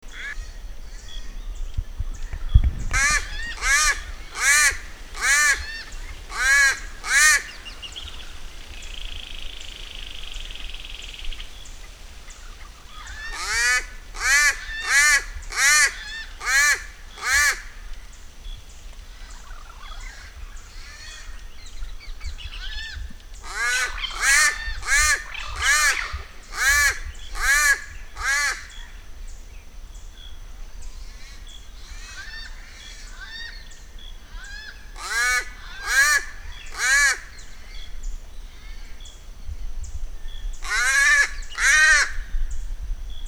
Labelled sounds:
Cuban Palm Crow (Corvus minutus)
- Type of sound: call
- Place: Finca La Belen, Camaguey, Cuba
- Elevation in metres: 120
- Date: 2014-12-01 07:30
- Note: Open woodland